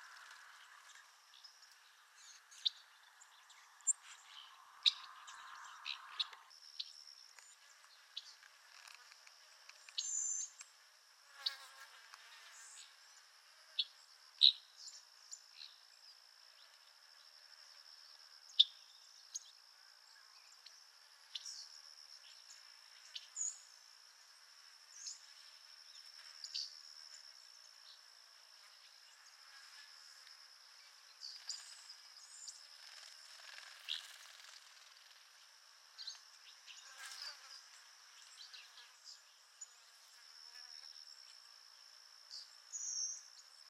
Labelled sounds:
Dickcissel (Spiza americana)
- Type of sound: call